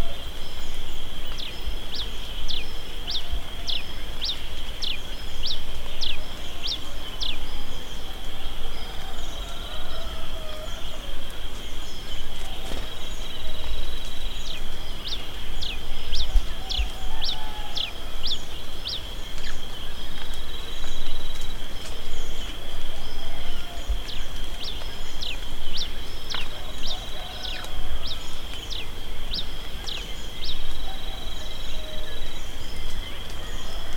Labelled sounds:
Red Pileated Finch (Coryphospingus cucullatus)
- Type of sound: song